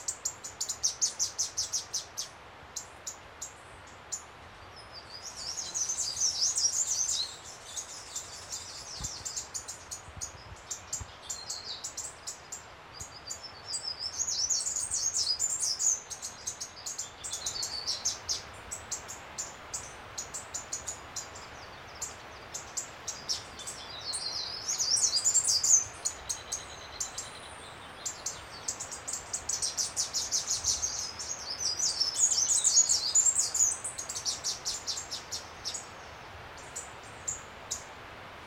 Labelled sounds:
Three-banded Warbler (Basileuterus trifasciatus)